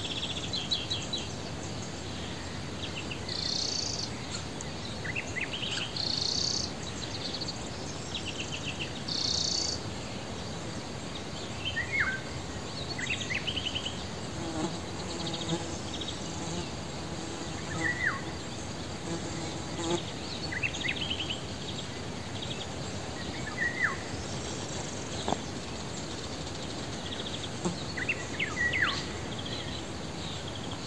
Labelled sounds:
European Greenfinch (Chloris chloris)
- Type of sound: song